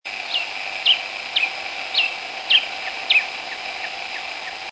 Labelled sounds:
White-lined Tanager (Tachyphonus rufus)
- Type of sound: song
- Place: Mata da Millenium, Mataraca, State of Paraíba, Brazil
- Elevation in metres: 30
- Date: 2004-03-21 06:02
- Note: Restinga vegetation